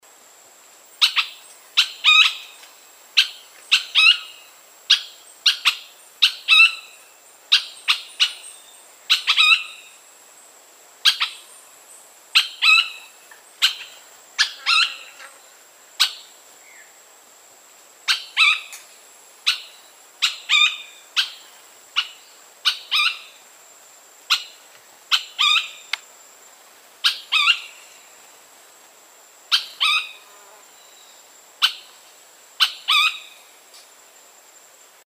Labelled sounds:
White-eyed Foliage-gleaner (Automolus leucophthalmus)
- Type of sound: call
- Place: Fazenda Michelin, Bahia, Brazil
- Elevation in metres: 140
- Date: 2011-08-03